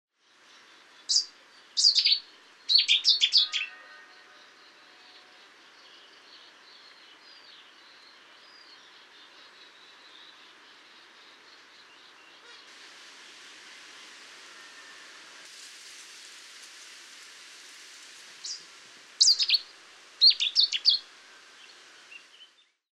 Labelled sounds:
Cetti's Warbler (Cettia cetti)
- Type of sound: song
- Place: Tornada e Salir do Porto (near Caldas da Rainha), Caldas da Rainha, Leiria, Portugal
- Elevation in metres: 10
- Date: 2018-05-08 11:00
- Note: Windy conditions. Intervals shortened